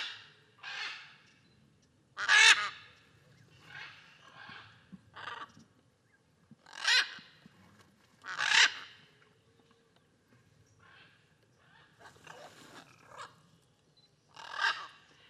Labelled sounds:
Military Macaw (Ara militaris)
- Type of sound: call